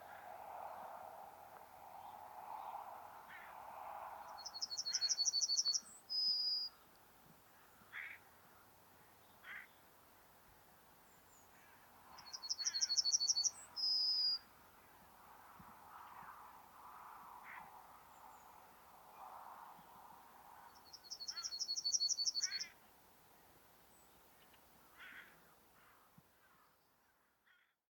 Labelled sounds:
Yellowhammer (Emberiza citrinella)
- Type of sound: song